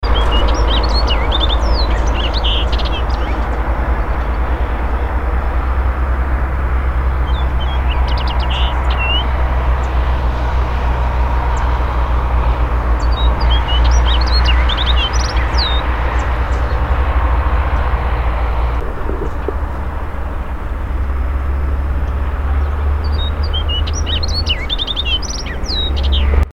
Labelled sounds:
Ochre Oriole (Icterus fuertesi)
- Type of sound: song
- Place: Minatitlan, refineria de SAnta Alejandrina, Veracruz, Mexico
- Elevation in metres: 40
- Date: 2013-03-12 11:00